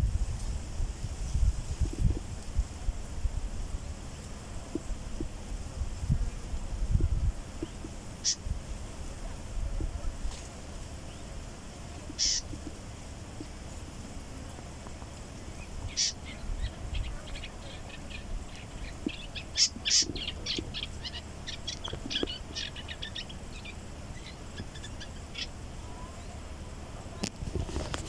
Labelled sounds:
Eurasian Reed Warbler (Acrocephalus scirpaceus)